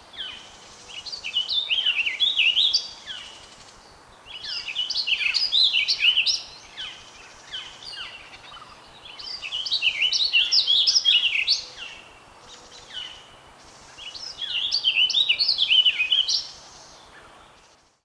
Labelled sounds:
Warbling Vireo (Vireo gilvus)
- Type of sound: song